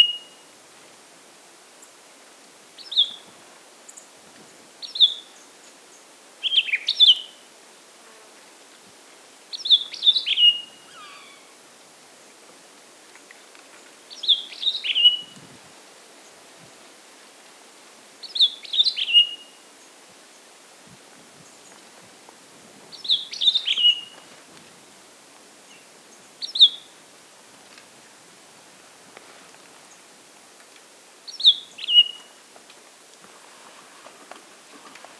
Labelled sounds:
Townsend's Solitaire (Myadestes townsendi)
- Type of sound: song